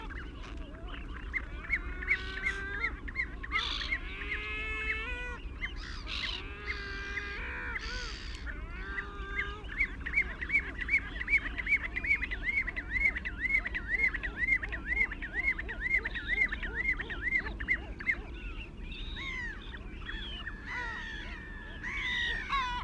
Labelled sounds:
Common Ringed Plover (Charadrius hiaticula)
- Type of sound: call